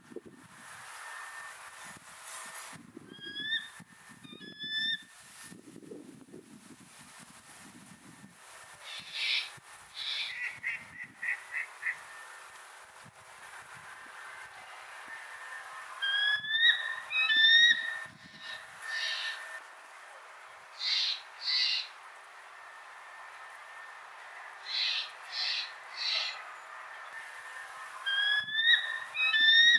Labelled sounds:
Bald Eagle (Haliaeetus leucocephalus)
- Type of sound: call
- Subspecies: washingtoniensis
- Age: adult
- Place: Vancouver Island (near Victoria), Capital, British Columbia, Canada
- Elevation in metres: 20
- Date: 2021-10-30 14:30
- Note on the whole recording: Repeated calls from single Bald Eagle, perched at top of large evergreen tree overlooking Swan Lake. Several birds, including Steller's Jays, are mobbing the Eagle and provoking the Eagle calls. The recording includes calls from Mallards in ponds close where I am recording